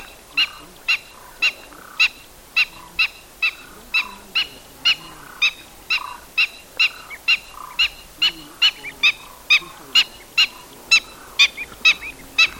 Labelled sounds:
Black-winged Stilt (Himantopus himantopus)
- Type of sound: call
- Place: Tal Chapar, Rajasthan, India
- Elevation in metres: 300
- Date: 2016-01-12 08:30